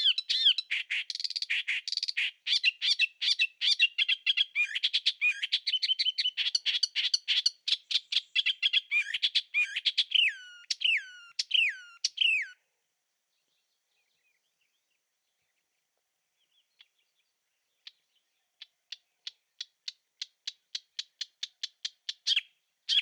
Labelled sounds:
Thick-billed Warbler (Arundinax aedon)
- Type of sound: song